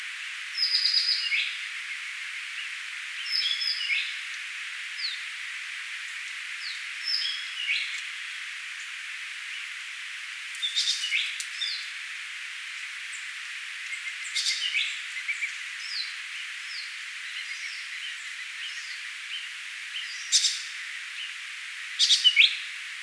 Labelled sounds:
Common Square-tailed Drongo (Dicrurus ludwigii)
- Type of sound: call
- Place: Funo camp, Chita Forest, southern Udzungwa Scarp, Tanzania
- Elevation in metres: 896
- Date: 2019-07-06 10:31